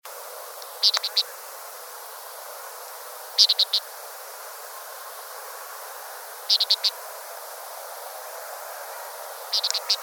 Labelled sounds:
Antillean Nighthawk (Chordeiles gundlachii)
- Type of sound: call
- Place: Florida Keys Community College, Stock Island, FL, United States
- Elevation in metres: 0
- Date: 1999-04-24 16:00
- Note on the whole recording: Calls of one of two birds flying over parking lot at about 5-40m up. When calling, it tended to flutter upward slightly with accellerated wingbeats. Also seen making stoops, but no audible sound produced